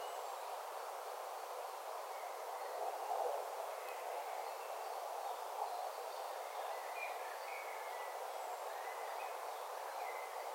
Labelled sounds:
European Robin (Erithacus rubecula)
- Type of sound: song